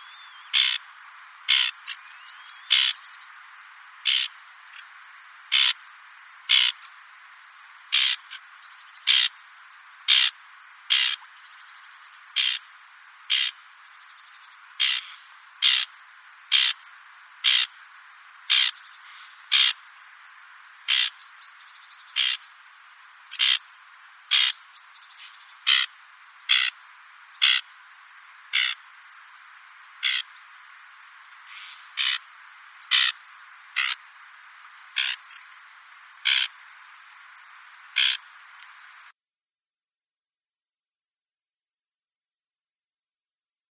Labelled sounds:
Eurasian Reed Warbler (Acrocephalus scirpaceus)
- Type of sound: call